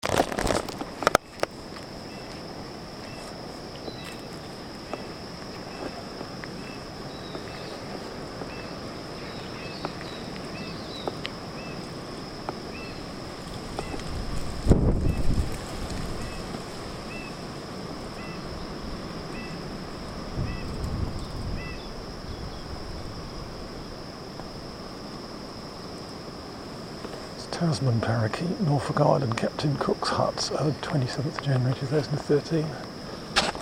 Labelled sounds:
Norfolk Parakeet (Cyanoramphus cookii)
- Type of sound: call
- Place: Captain Cook Road, Australia
- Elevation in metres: 70
- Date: 2013-01-28 11:00